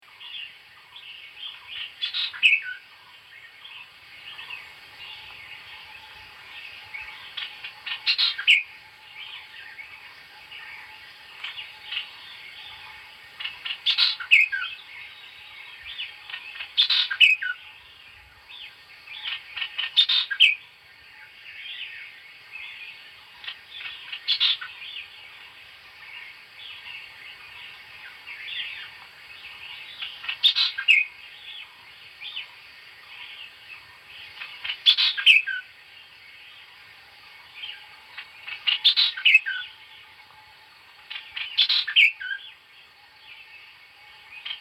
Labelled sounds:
Marsh Babbler (Pellorneum palustre)
- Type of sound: song
- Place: Dibru Saikhowa, India